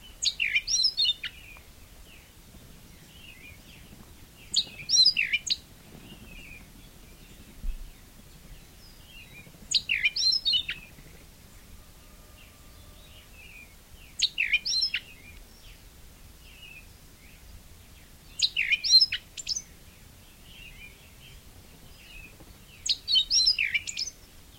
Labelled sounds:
Orange-billed Nightingale-Thrush (Catharus aurantiirostris)
- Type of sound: dawnsong
- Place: Ocaña, Agua de la Virgen, Cerro de la virgen, Norte de Santander, Colombia
- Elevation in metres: 1600
- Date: 2005-07-28 5:29